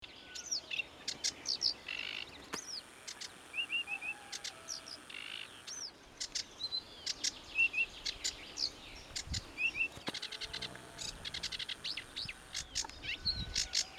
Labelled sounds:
Sedge Warbler (Acrocephalus schoenobaenus)
- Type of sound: song
- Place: Toky, Pidvolochys'kyi district, Ternopil's'ka oblast, Ukraine
- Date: 2017-05-14 11:08